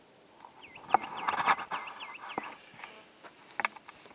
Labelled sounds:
Grey Tit (Melaniparus afer)
- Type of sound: song
- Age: adult
- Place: Emthanjeni Local Municipality, Bo-Karoo, Northern Cape, South Africa
- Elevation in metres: 1400
- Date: 2020-10-07 05:00
- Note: Calling amongst koppies in Karoo